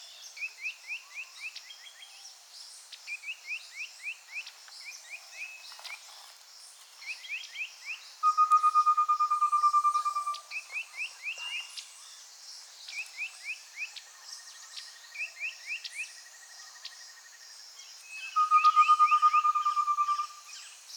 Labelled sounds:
Amazonian Pygmy Owl (Glaucidium hardyi)
- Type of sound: song